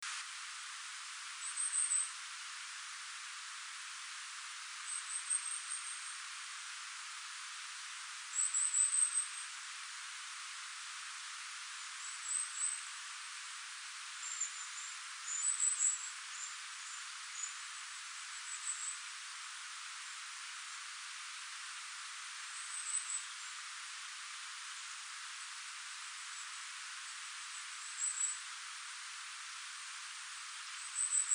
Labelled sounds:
Goldcrest (Regulus regulus)
- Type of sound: call
- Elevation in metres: 500
- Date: 2016-10-29 11:30
- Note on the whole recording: "contact call" -- in mixed forest - sound was trapped